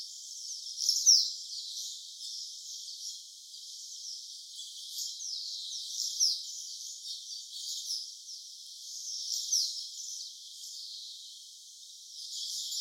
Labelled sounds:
Mascarene Martin (Phedina borbonica)
- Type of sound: flight call